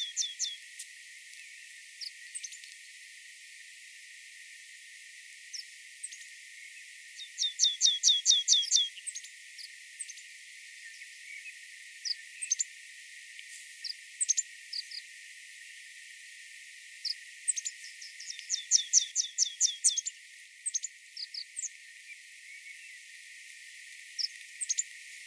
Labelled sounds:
White-capped Bunting (Emberiza stewarti)
- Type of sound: song